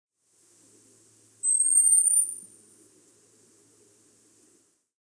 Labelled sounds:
Ryukyu Robin (Larvivora komadori)
- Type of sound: call
- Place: Amami National forest, north part of Amami, Japan
- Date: 2015-05-30 13:00
- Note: high-pitched call